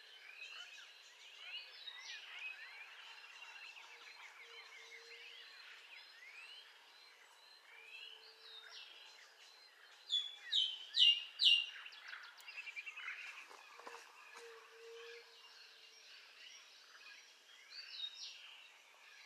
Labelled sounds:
Streak-backed Oriole (Icterus pustulatus)